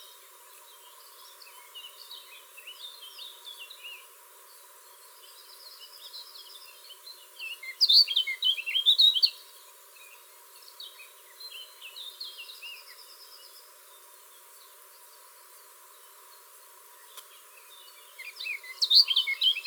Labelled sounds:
Eurasian Blackcap (Sylvia atricapilla)
- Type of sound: song